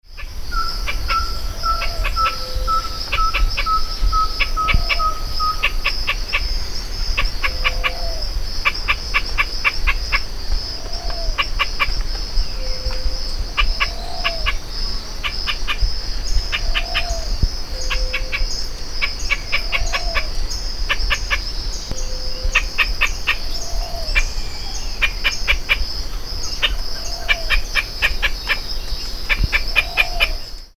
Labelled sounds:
Cabanis's Spinetail (Synallaxis cabanisi)
- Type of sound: song?
- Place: Amazonia Lodge, Alto Madre de Dios, Peru
- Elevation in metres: 550
- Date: 2008-11-03 5:55